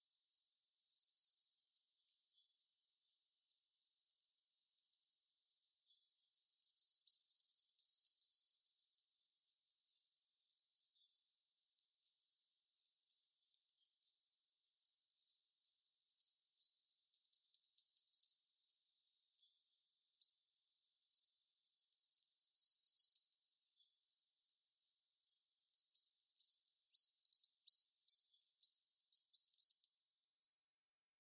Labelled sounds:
White-necked Jacobin (Florisuga mellivora)
- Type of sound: song